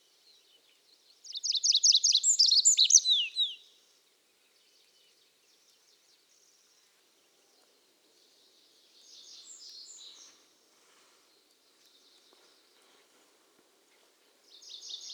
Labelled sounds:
Olive-backed Pipit (Anthus hodgsoni)
- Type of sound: song